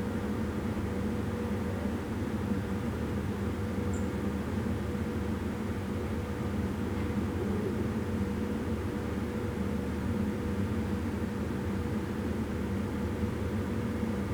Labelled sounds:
Eurasian Eagle-Owl (Bubo bubo)
- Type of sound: song